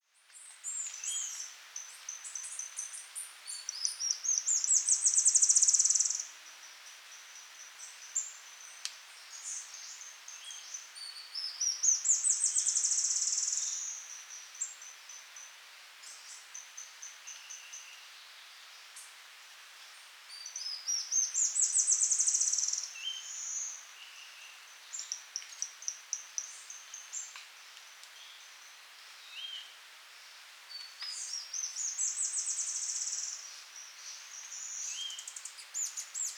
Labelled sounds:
Rufous-rumped Antwren (Euchrepomis callinota)
- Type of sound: song
- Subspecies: callinota
- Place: Reserva Natural río Ñambí, Vereda el Barro, Altaquer, Barbacoas, Nariño., Colombia
- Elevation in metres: 1300
- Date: 2014-01-28 08:50
- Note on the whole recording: Distance: 20 m to mic. ID accurancy: 100%. Habitat: Subcanopy of low montane rain forest. Code: NAMBI _1522. TASCAM DR 100 MKII with Sennheiser ME 66